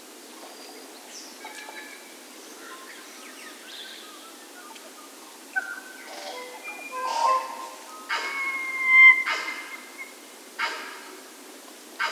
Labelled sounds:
North Island Kokako (Callaeas wilsoni)
- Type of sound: song